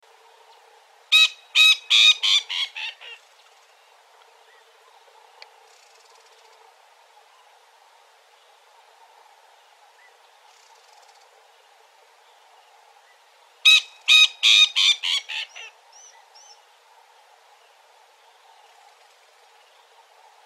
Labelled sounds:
Coqui Francolin (Campocolinus coqui)
- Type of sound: song
- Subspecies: coqui
- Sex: male
- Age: adult
- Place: Mookgophong/Modimolle (near Euphoria Golf Estate and Hydro), Waterberg District Municipality, Limpopo, South Africa
- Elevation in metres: 1100
- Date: 2022-12-03 16:35